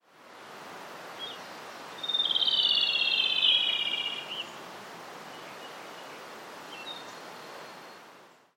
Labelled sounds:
Rufous-tailed Robin (Larvivora sibilans)
- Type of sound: song
- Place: Road to Teplie Ozera, Irkutsk Oblast, Russian Federation
- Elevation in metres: 480
- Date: 2019-06-01 05:00